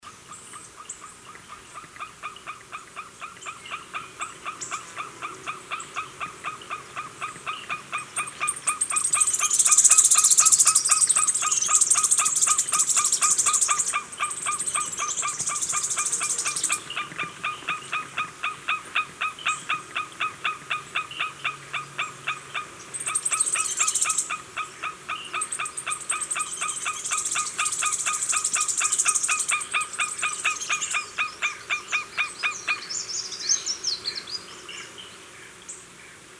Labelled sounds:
Bearded Guan (Penelope barbata)
- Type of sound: call
- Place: Loja: Cerro Acanamá, Ecuador
- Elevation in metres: 3100
- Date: 1992-11-06 6:10